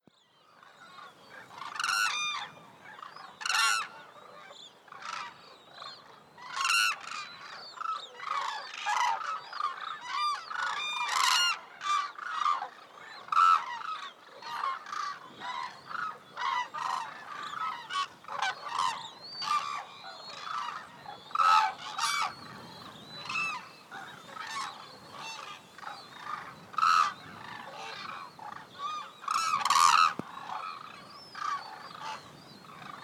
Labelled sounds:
Hooded Crane (Grus monacha)
- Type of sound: call
- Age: adult, juvenile
- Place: Izumi, Kagoshima, Japan
- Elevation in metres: 0
- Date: 2020-02-26 15:04